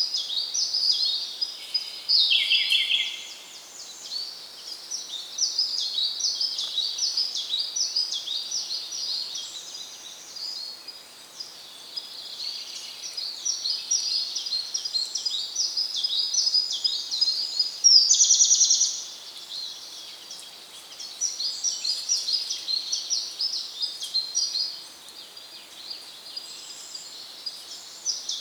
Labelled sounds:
Common Chiffchaff (Phylloscopus collybita)
- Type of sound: song